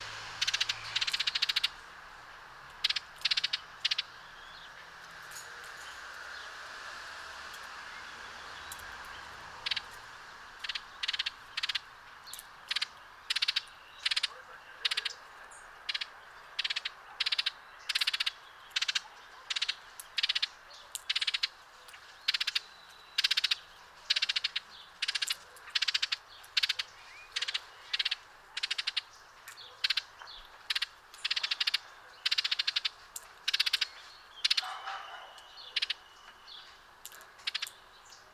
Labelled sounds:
Hooded Oriole (Icterus cucullatus)
- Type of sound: call
- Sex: male
- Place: Lomas de Bezares Miguel Hidalgo Mexico city, Mexico
- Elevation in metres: 2500
- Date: 2021-01-26 14:30
- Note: wildtronics mono amplified Tascam Dr05 car passing through